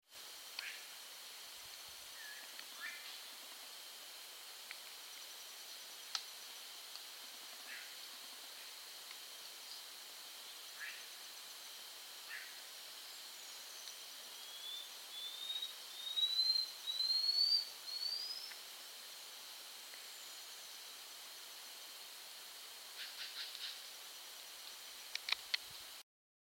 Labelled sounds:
Black-fronted Piping Guan (Pipile jacutinga)
- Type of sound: song
- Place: Ipaba, Ipaba, Minas Gerais, Brazil
- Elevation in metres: 240
- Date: 2014-10-04 10:30